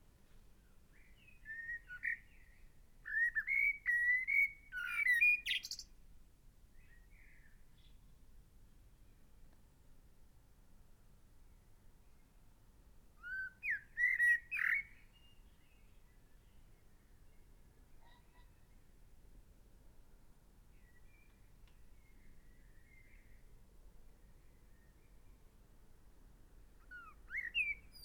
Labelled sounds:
Common Blackbird (Turdus merula)
- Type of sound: song